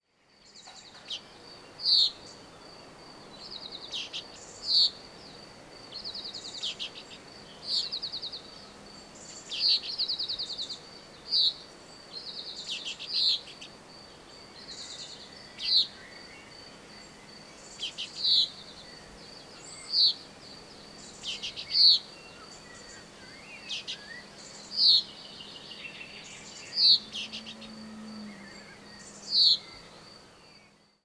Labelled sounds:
Common Chaffinch (Fringilla coelebs)
- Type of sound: call
- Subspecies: moreletti
- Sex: male
- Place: Furnas, São Miguel, Açores, Portugal
- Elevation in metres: 260
- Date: 2015-07-03 19:30